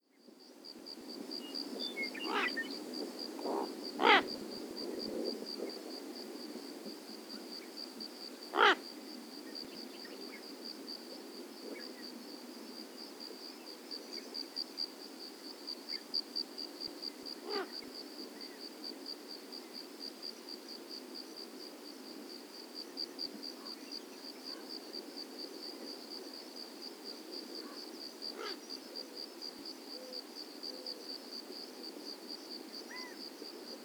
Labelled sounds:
Northern Raven (Corvus corax)
- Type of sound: call
- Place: Carrizo Plain National Monument, Santa Margarita, San Luis Obispo County, California, United States
- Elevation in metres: 700
- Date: 2020-05-03 8:34
- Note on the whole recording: Flying over open area. Caw. (Sennheiser ME62 omni mic, 24 inch Roché parabola, Marantz PMD 661)